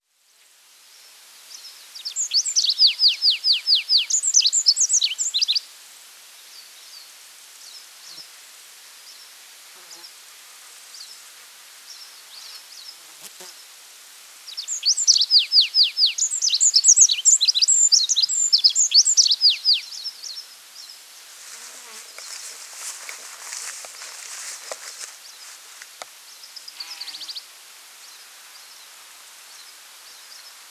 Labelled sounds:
Olive-backed Pipit (Anthus hodgsoni)
- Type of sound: song
- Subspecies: yunnanensis
- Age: adult
- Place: 西灵山(West Lingshan), Hebei, China
- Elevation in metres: 2340
- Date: 2023-07-01 11:28
- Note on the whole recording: bird singing from the top of a pine in the middle of the alpine medow